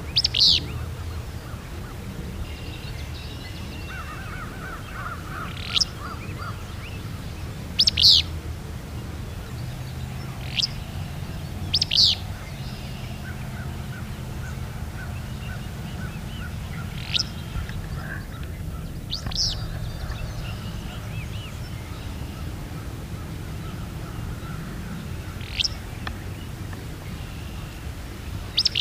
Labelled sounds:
Willow Flycatcher (Empidonax traillii)